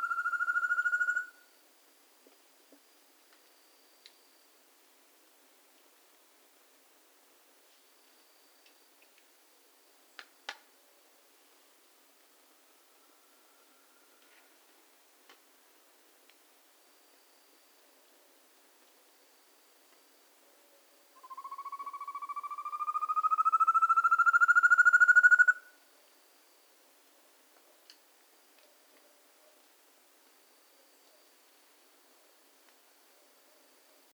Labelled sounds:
Rufous-tailed Antthrush (Chamaeza ruficauda)
- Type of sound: song